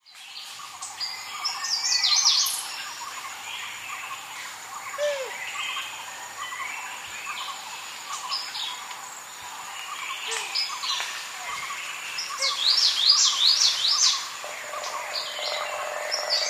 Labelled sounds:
Claudia's Leaf Warbler (Phylloscopus claudiae)
- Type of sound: song
- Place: Tambon Hin Tung, Amphoe Mueang Nakhon Nayok, Chang Wat Nakhon Nayok, Thailand
- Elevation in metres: 750
- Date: 2019-03-21 08:00